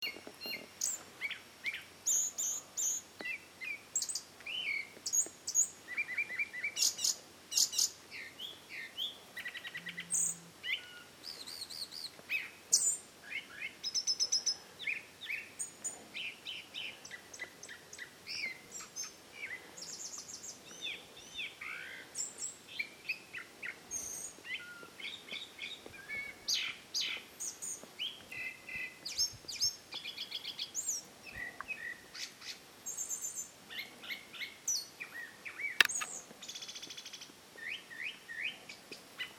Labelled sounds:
Pale-breasted Thrush (Turdus leucomelas)
- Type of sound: song
- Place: Palma Sola, Santa Catarina, Brazil
- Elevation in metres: 850
- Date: 2013-10-11 17:00